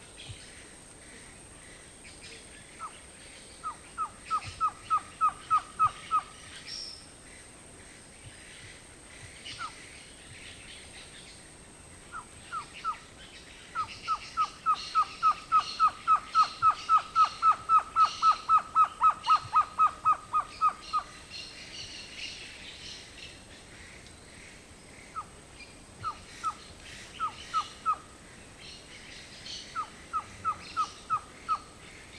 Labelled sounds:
Green-backed Trogon (Trogon viridis)